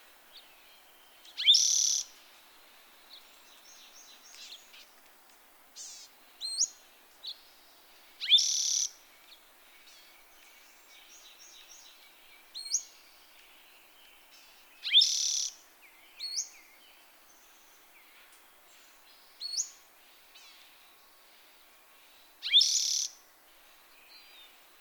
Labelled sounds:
Spotted Towhee (Pipilo maculatus)
- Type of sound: song